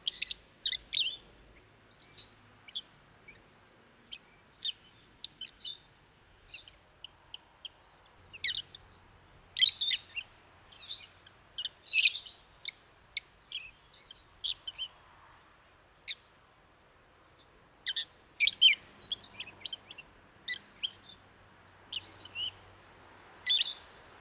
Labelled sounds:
Rosy-faced Lovebird (Agapornis roseicollis)
- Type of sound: call